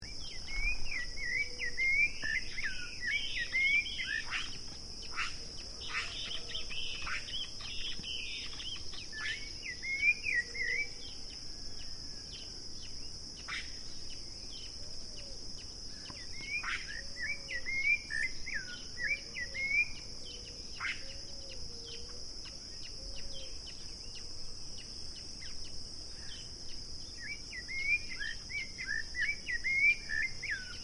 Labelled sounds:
Pale-breasted Thrush (Turdus leucomelas)
- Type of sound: song
- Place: Reserva Ecológica de Guapi Açu (REGUA), RJ, Brazil
- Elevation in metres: 30
- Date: 2011-11-15 07:10
- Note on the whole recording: Natural song. Recorded from the footpath near the wetland ponds